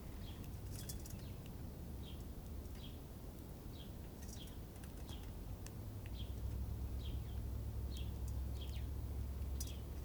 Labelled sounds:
Red-winged Blackbird (Agelaius phoeniceus)
- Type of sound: call